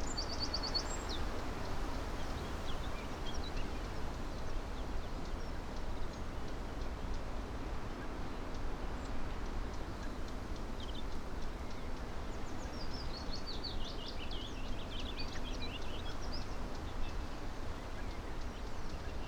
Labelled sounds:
Willow Warbler (Phylloscopus trochilus)
- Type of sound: song